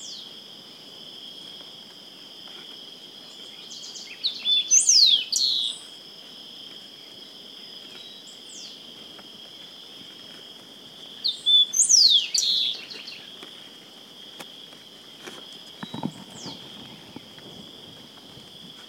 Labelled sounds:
Rufous-collared Sparrow (Zonotrichia capensis)
- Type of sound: song